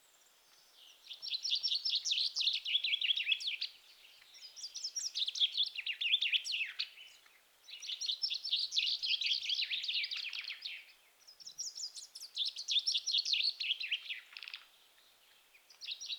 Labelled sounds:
Common Chaffinch (Fringilla coelebs)
- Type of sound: song
- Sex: male
- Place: Tarnawa Niżna, Bieszczady Mountains, Poland
- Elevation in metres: 800
- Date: 2020-03-19 7:10
- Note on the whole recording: utipical song, male adds Mistle Trush call at the end